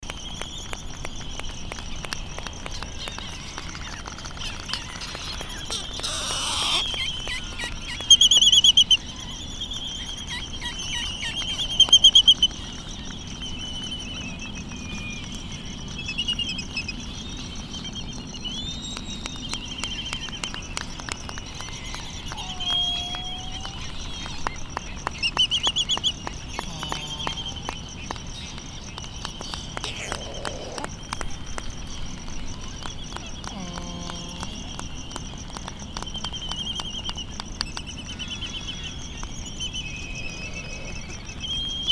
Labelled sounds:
Laysan Albatross (Phoebastria immutabilis)
- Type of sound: begging call, call, song
- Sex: female, male
- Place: Sand Island Midway Atoll, United States
- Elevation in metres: 10
- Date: 2012-03-14 04:30
- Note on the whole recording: Laysan albatross group dance ... open mics